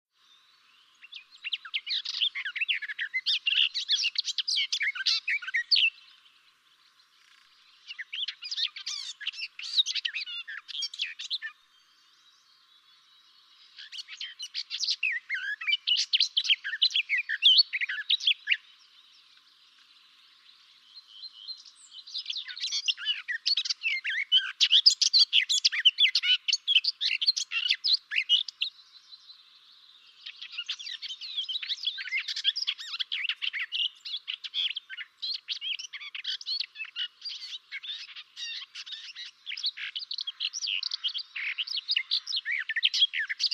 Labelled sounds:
Garden Warbler (Sylvia borin)
- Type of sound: Song
- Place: Amperna, Brevik, Västergötland, Sweden
- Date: 2008-05-11
- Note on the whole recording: Unusual song